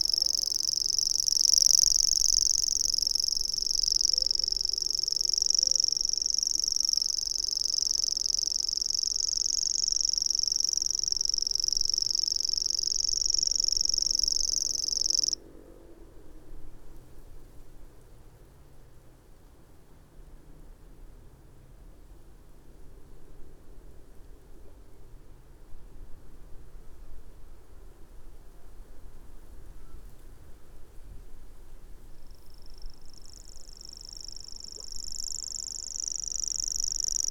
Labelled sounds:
Common Grasshopper Warbler (Locustella naevia)
- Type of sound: song